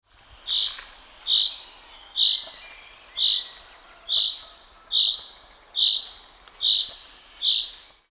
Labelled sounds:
Common Chaffinch (Fringilla coelebs)
- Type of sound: call
- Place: Gemeinde Jagerberg, Südoststeiermark, Steiermark, Austria
- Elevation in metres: 320
- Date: 2015-05-10
- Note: Edge of forest. Morning